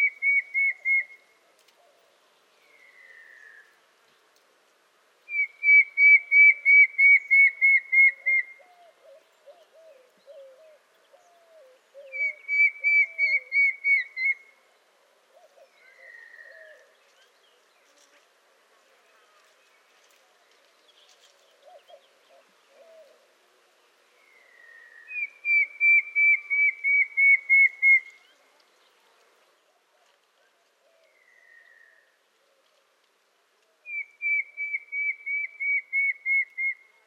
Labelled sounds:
Montezuma Quail (Cyrtonyx montezumae)